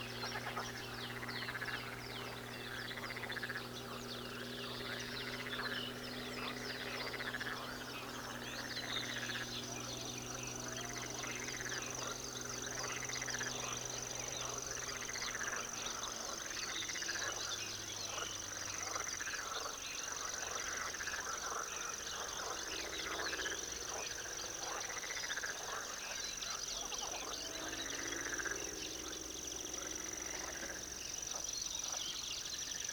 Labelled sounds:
Common Grasshopper Warbler (Locustella naevia)
- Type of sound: song